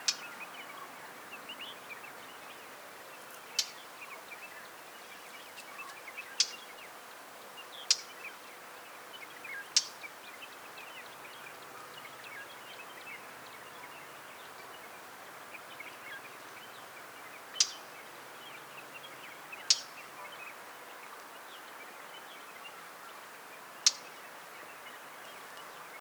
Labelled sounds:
Paddyfield Warbler (Acrocephalus agricola)
- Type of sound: call